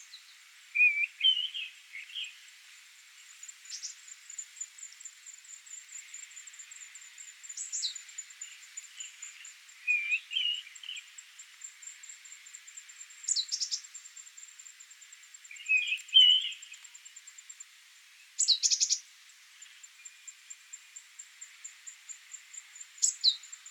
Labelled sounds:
Japanese Tit (Parus minor)
- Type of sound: call